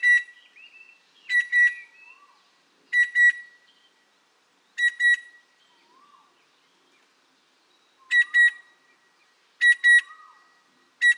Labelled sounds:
Chestnut-winged Cuckoo (Clamator coromandus)